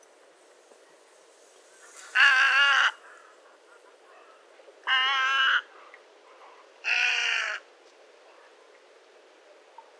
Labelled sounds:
Little Egret (Egretta garzetta)
- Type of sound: alarm call, flight call
- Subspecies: garzetta
- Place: Mai Po Nature Reserve, New Territories, Hong Kong, China
- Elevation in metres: 10
- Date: 2021-12-03 11:30
- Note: Flushed bird. Normalised, 8dB NR, 24dB HP 500Hz